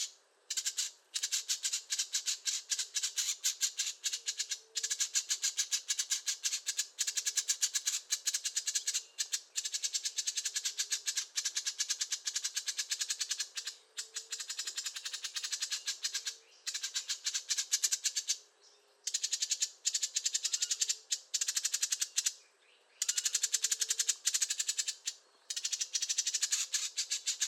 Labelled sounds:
Sinaloa Wren (Thryophilus sinaloa)